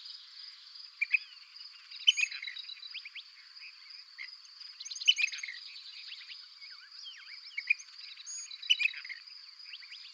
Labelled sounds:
Ash-throated Flycatcher (Myiarchus cinerascens)
- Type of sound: dawn song